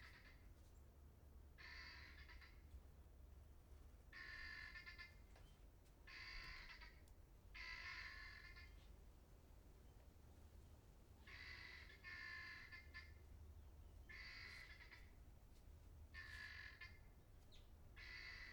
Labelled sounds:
Helmeted Guineafowl (Numida meleagris)
- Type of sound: alarm call